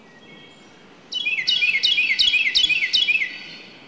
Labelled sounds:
Carolina Wren (Thryothorus ludovicianus)
- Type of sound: song
- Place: United States Syndertown Road, Somerset Co., N.J, United States
- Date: 1992-05-11